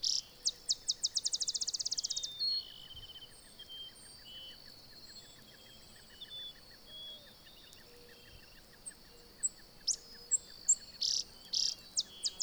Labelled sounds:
Botteri's Sparrow (Peucaea botterii)
- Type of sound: song